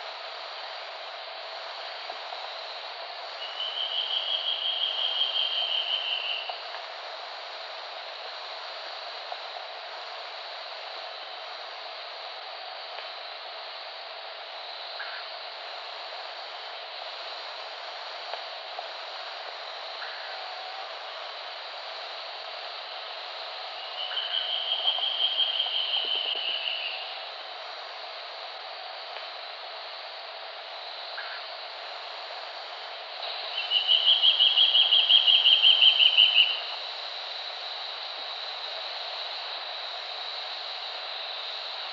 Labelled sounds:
Black-faced Antbird (Myrmoborus myotherinus)
- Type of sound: song